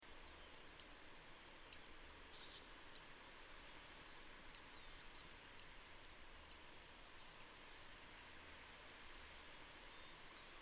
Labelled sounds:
Yellow-bridled Finch (Melanodera xanthogramma)
- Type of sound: call
- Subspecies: xanthogramma
- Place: Garibaldi Pass, Tierra del Fuego, Argentina
- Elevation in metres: 640
- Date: 2011-11-01 14:30
- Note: natural vocalization; calls from a female bird